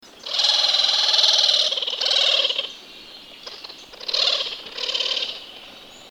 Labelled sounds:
Madagascar Grebe (Tachybaptus pelzelnii)
- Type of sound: song
- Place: Bemenavika, Madagascar
- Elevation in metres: 1700
- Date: 2019-08-13